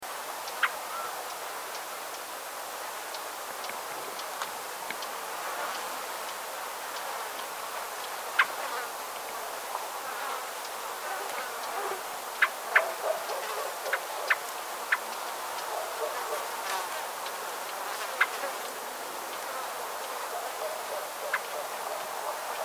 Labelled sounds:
Black-throated Thrush (Turdus atrogularis)
- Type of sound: call
- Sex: male
- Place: Dalanzadgad farm, Umnugovi, Mongolia
- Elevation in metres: 1500
- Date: 2017-05-25 16:22